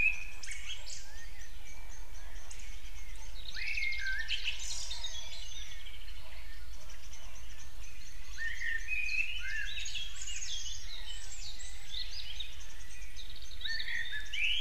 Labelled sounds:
Common Blackbird (Turdus merula)
- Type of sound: song